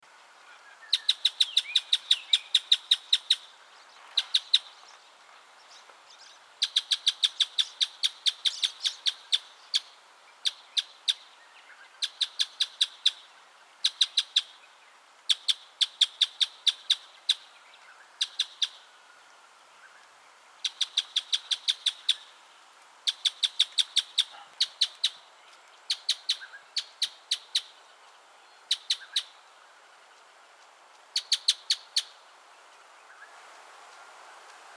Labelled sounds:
Grey-headed Kingfisher (Halcyon leucocephala)
- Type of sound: call
- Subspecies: leucocephala
- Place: Ecoboma Lodge, Manyara Region, Tanzania
- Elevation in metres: 950
- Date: 2017-11-02 06:16